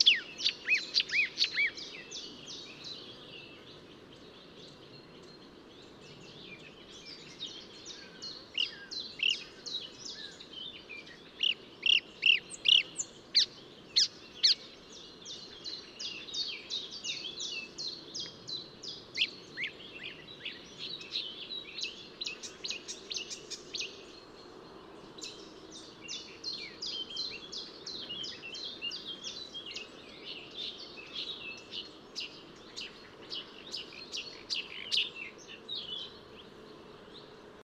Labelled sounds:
Marsh Warbler (Acrocephalus palustris)
- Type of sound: song